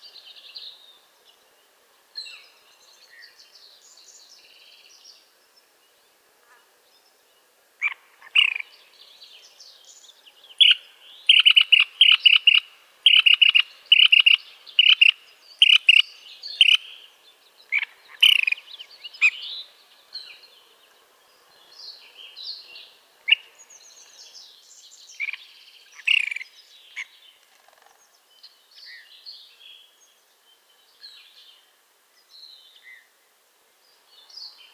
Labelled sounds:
Ash-throated Flycatcher (Myiarchus cinerascens)